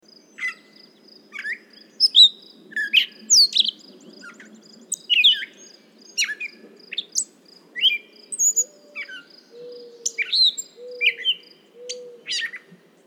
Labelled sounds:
Grey Catbird (Dumetella carolinensis)
- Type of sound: call, song
- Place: Lancy Brook Wetlands Brookline / Mason, Hillsborough County, New Hampshire, United States
- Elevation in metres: 110
- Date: 2019-07-02 10:00